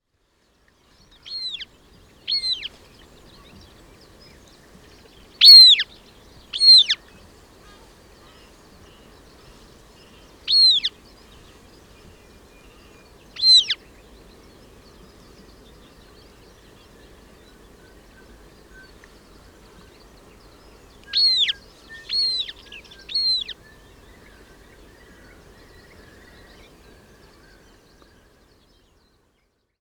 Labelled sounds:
Hen Harrier (Circus cyaneus)
- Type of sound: begging call
- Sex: female
- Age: adult
- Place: Paal 15 (near Den Burg), Texel, Noord-Holland, Netherlands
- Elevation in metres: 10
- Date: 2023-06-07 06:45
- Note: Female making contact calls for the male that was hunting all over the territory